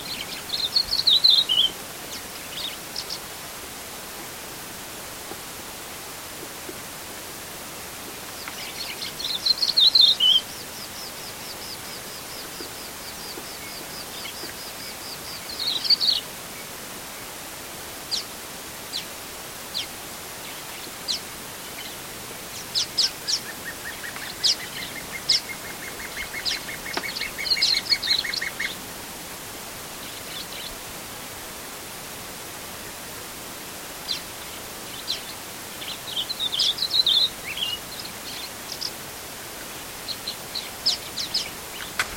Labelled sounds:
Yellow-bellied Eremomela (Eremomela icteropygialis)
- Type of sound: call
- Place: Graaff-Reinet, Western District, Eastern Cape, South Africa
- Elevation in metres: 750
- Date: 2019-02-03 08:30